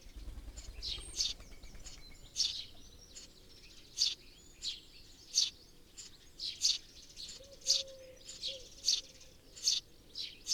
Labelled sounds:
Eurasian Tree Sparrow (Passer montanus)
- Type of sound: call